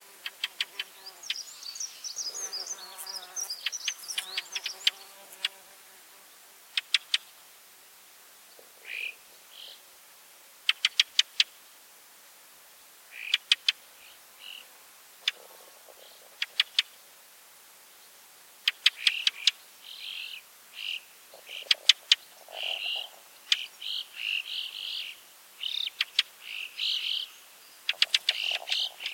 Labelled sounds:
Ring Ouzel (Turdus torquatus)
- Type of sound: alarm call
- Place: Chartreuse mountains, France
- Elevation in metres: 1650
- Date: 2011-07-06